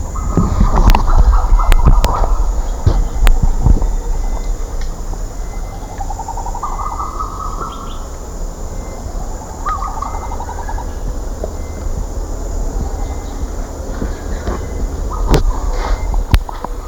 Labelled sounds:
Western Plantain-eater (Crinifer piscator)
- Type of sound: call?
- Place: Abuko Nature Reserve, Gambia
- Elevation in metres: 10
- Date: 1995-11-19